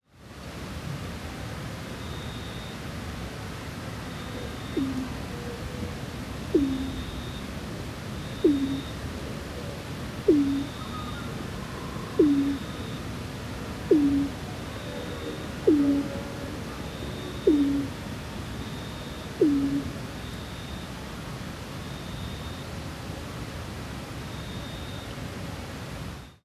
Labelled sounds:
Little Buttonquail (Turnix velox)
- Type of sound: song
- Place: Paroo Darling National Park, New South Wales, Australia
- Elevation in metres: 120
- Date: 2020-08-30 18:30